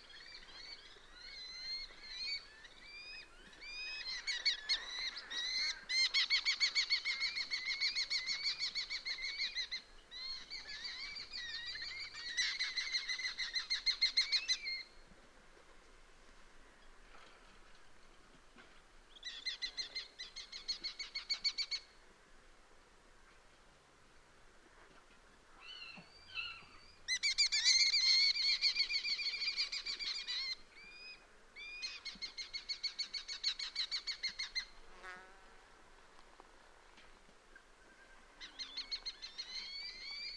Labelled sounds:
Red-footed Falcon (Falco vespertinus)
- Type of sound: call